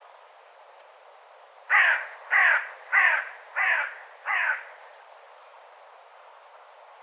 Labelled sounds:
Carrion Crow (Corvus corone)
- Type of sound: call
- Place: Neuburg-Schrobenhausen (near Neuburg), Oberbayern, Bayern, Germany
- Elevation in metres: 380
- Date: 2015-03-27 10:00
- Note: -at rim of mixed forest in an 'snag-tree area'-- sound was trapped! ...sorry for the cars whose rushes on nearby street !!! -- "Vielen Dank an Hr. Maximilian R.!! -der meinen recorder Vorort Brachte"